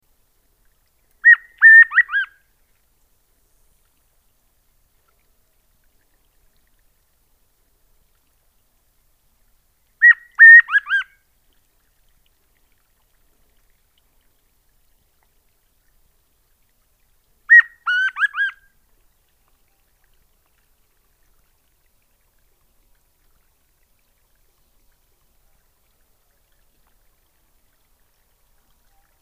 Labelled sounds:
Tawny Antpitta (Grallaria quitensis)
- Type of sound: song
- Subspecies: alticola
- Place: Parque Nacional Natural Chingaza, Cundinamarca, Colombia
- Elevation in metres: 3400
- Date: 2011-06-06 11:10
- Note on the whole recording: natural vocalization, from a bird singing in some low bamboo and scrub in the paramo